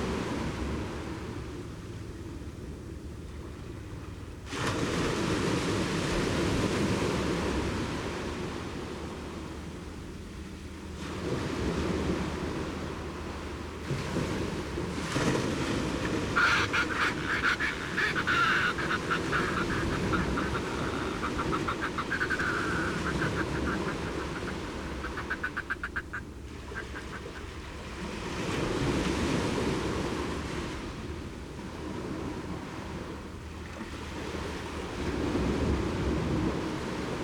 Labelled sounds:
Northern Fulmar (Fulmarus glacialis)
- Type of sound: call